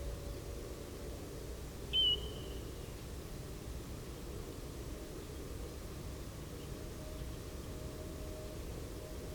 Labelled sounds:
European Golden Plover (Pluvialis apricaria)
- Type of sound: nocturnal flight call
- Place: Tjele, Viborg Municipality, Central Denmark Region, Denmark
- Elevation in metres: 10
- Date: 2022-08-26 03:30